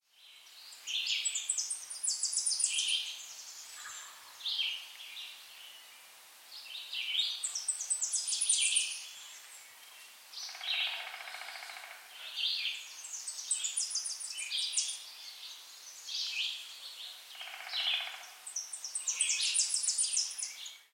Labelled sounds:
Tennessee Warbler (Leiothlypis peregrina)
- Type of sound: song
- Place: Oak Hill, Davidson County, Tennessee, United States
- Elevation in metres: 240
- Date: 2015-04-29 11:30